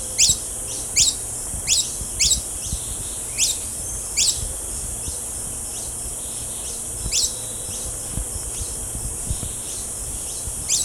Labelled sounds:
Long-billed Hermit (Phaethornis longirostris)
- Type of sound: song